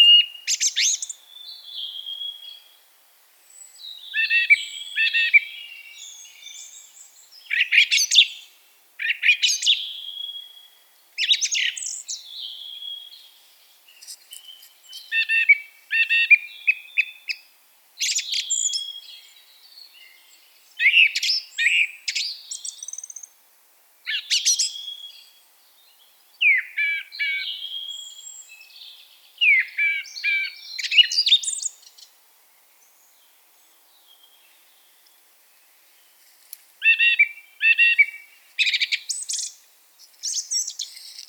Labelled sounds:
Song Thrush (Turdus philomelos)
- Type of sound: song